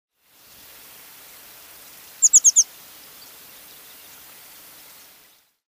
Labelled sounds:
Buff-bellied Pipit (Anthus rubescens)
- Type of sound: call
- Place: Crown Point, Mission Bay, San Diego, California, United States
- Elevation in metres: 0
- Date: 2017-02-09 07:41
- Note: on city park grass